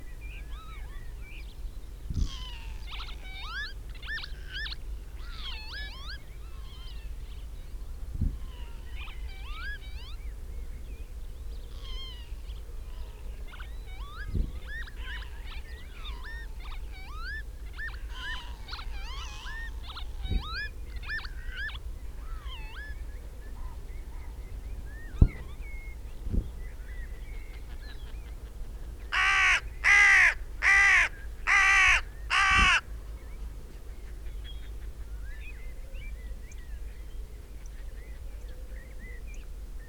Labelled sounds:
Northern Lapwing (Vanellus vanellus)
- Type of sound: song
- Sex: male
- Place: Ryedale District (near Helperthorpe), North Yorkshire, England, United Kingdom
- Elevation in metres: 80
- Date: 2013-03-31 07:29
- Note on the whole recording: Lapwing song flight ... not filtered ... parabolic